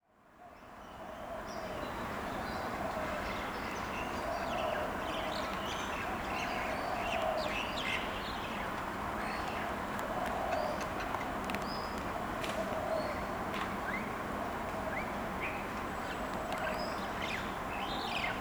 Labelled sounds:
Crested Myna (Acridotheres cristatellus)
- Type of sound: call, flight call, song
- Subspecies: cristatellus
- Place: Tianlin Community, Shanghai, China
- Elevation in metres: 10
- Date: 2022-11-22 08:39